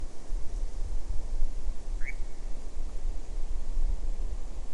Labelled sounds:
European Nightjar (Caprimulgus europaeus)
- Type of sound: call
- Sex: male
- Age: adult
- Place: Bishops Wood, near Chipnall, Shropshire/Staffordshire, England, United Kingdom
- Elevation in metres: 140
- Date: 2020-05-31 23:00